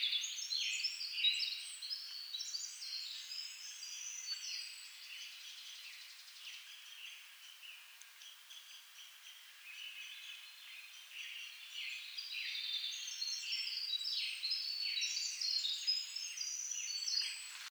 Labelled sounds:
Winter Wren (Troglodytes hiemalis)